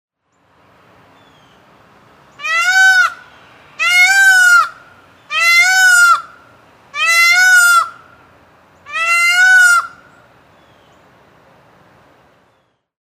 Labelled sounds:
Indian Peafowl (Pavo cristatus)
- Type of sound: song
- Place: Jetty Park, Port Canaveral, Florida, United States
- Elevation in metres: 0
- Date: 2018-03-21 08:16